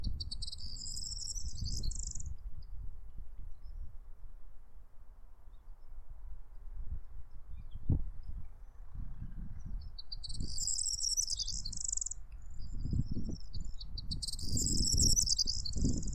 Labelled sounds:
Corn Bunting (Emberiza calandra)
- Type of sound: song
- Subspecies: calandra
- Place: Los Rodeos (La Laguna), Tenerife, Canary Islands, Spain
- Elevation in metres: 650
- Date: 2019-05-04 13:30